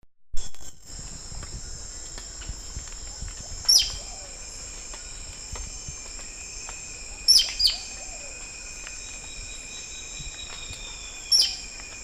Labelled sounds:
Dot-winged Antwren (Microrhopias quixensis)
- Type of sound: call
- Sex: male
- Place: Itaituba, Para, Brazil
- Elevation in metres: 110
- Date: 2013-02-01 08:00